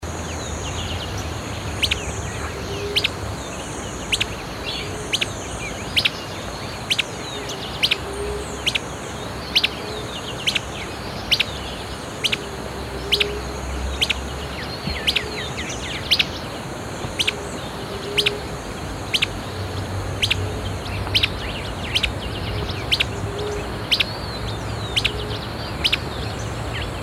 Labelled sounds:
White-throated Tyrannulet (Mecocerculus leucophrys)
- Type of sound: dawn song
- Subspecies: leucophrys
- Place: Chuquisaca: 7 km N Sopachuy, Bolivia
- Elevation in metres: 2500
- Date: 1995-03-25 06:00
- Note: Deciduous forest admixed with Alnus and Podocarpus. Ref.: NK CIXA 609-629